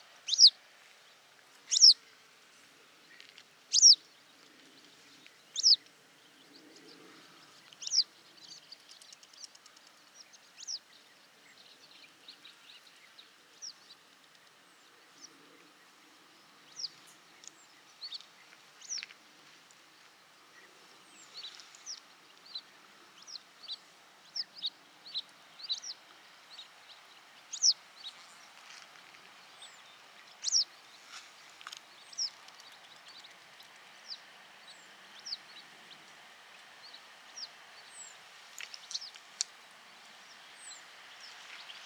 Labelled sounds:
Western Yellow Wagtail (Motacilla flava)
- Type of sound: flight call